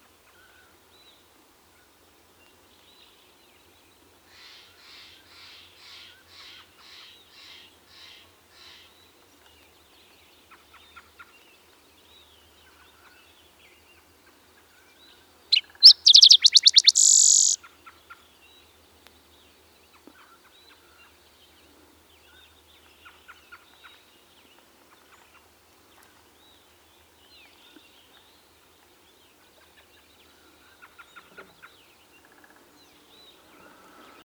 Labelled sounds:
Green-tailed Towhee (Pipilo chlorurus)
- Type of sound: song